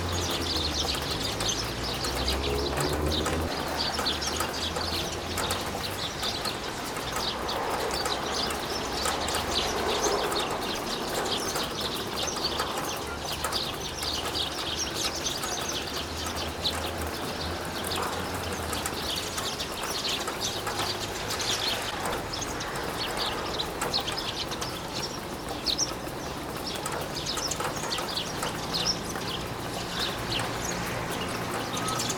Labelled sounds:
Eurasian Tree Sparrow (Passer montanus)
- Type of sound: choral chirping